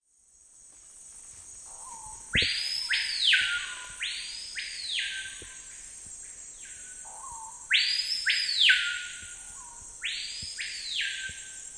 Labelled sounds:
Screaming Piha (Lipaugus vociferans)
- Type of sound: song
- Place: Napo: 'Gareno (Guaponi) Lodge', Ecuador
- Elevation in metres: 360
- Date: 2016-07-08 16:00
- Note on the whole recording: Lekking birds in terra firme forest. Several birds either side of track, calling from separated perches. One seen briefly. Same lek as in XC332894